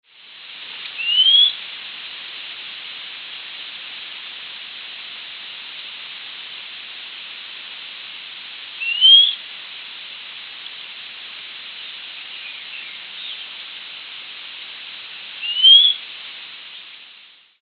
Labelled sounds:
Fuscous Flycatcher (Cnemotriccus fuscatus)
- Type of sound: song
- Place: Establecimiento Los Picasos, Tres Marias, Formosa, Argentina
- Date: 2005-11-03